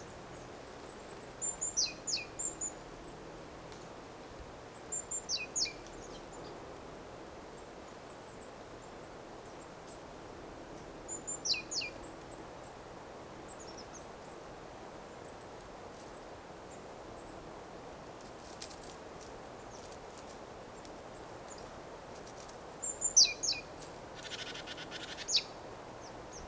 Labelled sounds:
Great Tit (Parus major)
- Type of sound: alarm call